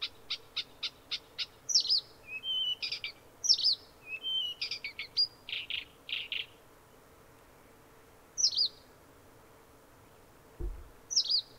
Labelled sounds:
Blyth's Reed Warbler (Acrocephalus dumetorum)